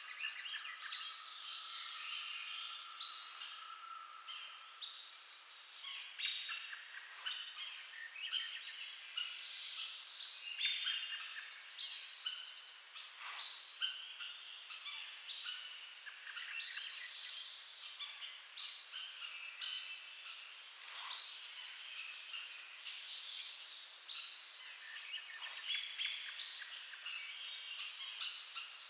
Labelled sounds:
Broad-winged Hawk (Buteo platypterus)
- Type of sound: call